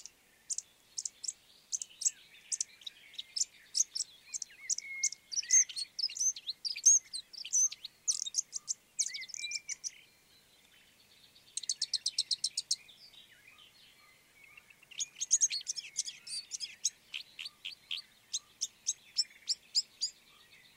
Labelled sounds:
Red-backed Shrike (Lanius collurio)